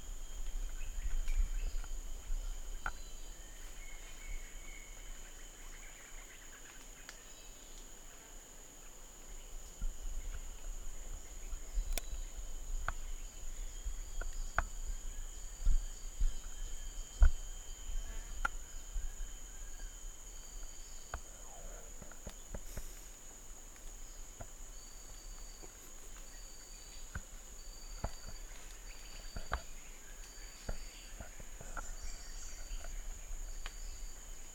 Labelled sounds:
Little Green Pigeon (Treron olax)
- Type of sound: call